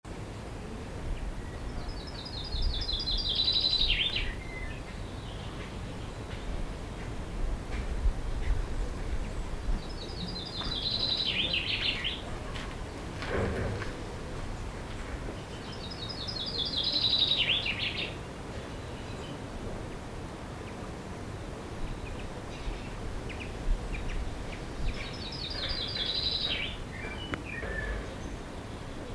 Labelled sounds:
Common Chaffinch (Fringilla coelebs)
- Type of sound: song
- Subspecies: maderensis
- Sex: male
- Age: adult
- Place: Lombo Do Doutor, Madeira, Portugal
- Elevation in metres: 1100
- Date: 2022-04-13 11:35
- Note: habitat forest recording device: Sony PCM A10 no filtering